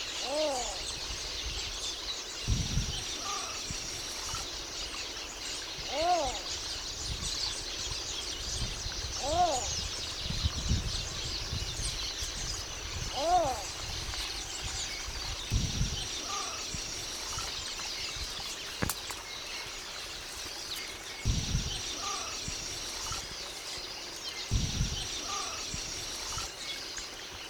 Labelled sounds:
Least Bittern (Ixobrychus exilis)
- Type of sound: call
- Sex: female, male
- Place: Agronomia UFGO - Rio Meia Ponte/Córrego Samambaia., Brazil
- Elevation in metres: 800
- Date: 2016-10-26 05:30
- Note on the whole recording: Femea e macho vocalizando - Aves próximas uma da outra - Macho escondido entre denso capinzal tipo "elefante' e femea exposta pouco acima da lâmina da água da reprêsa - Primeiro registro de foto e som da ave no estado de Goiás . ( Obs: A vocalização da fêmea é por PB)